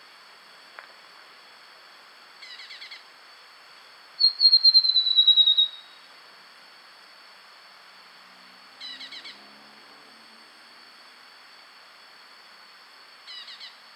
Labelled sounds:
Grey-throated Babbler (Stachyris nigriceps)